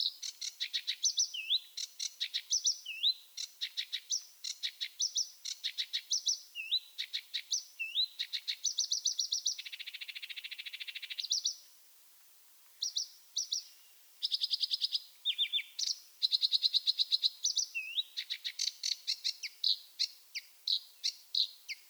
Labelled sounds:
Sedge Warbler (Acrocephalus schoenobaenus)
- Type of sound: song